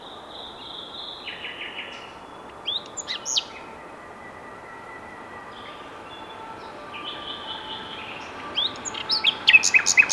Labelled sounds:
Common Nightingale (Luscinia megarhynchos)
- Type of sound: song